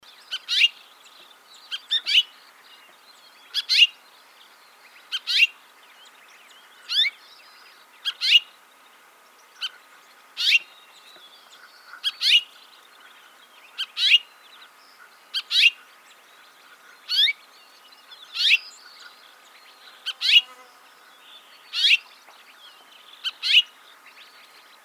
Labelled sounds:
House Finch (Haemorhous mexicanus)
- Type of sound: call
- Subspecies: frontalis
- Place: Madera Reserve, Green Valley, Pima County, Arizona, United States
- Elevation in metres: 900
- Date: 2018-03-22 07:30